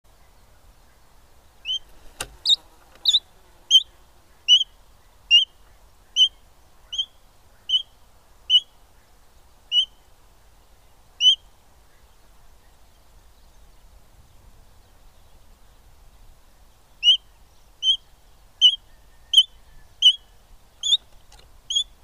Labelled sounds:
Black-winged Kite (Elanus caeruleus)
- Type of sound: call, flight call
- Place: espartinas, sevilla, andalucía, Spain
- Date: 2017-01-13